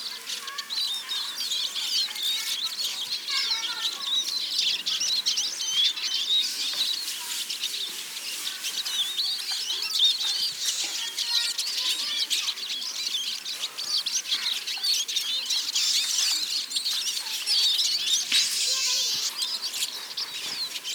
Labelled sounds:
Eurasian Siskin (Spinus spinus)